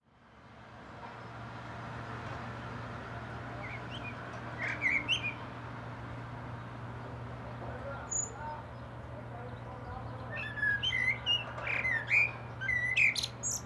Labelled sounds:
Common Blackbird (Turdus merula)
- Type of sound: song
- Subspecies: merula
- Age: adult
- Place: Hochdorf / Enz, Baden-Württemberg, Germany
- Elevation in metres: 360
- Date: 2022-03-16 10:04